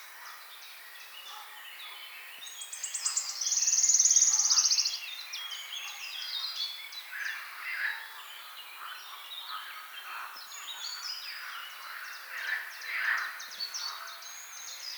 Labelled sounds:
Wood Warbler (Phylloscopus sibilatrix)
- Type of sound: song